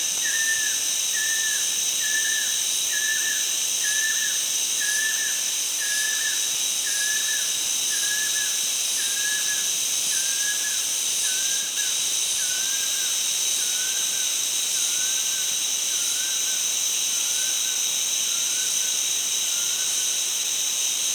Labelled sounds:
Banded Kingfisher (Lacedo pulchella)
- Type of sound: song
- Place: Khao Yai NP, Trail nr 6, Thailand
- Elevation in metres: 750
- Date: 1983-03-09 11:30
- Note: Evergreen forest on dry ridge, along Mo Singto trail